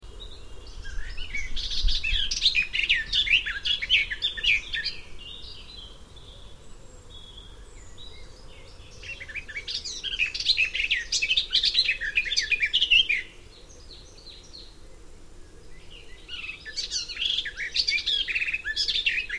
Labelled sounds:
Garden Warbler (Sylvia borin)
- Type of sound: Song
- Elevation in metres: 122
- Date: 2010-05-13 07:30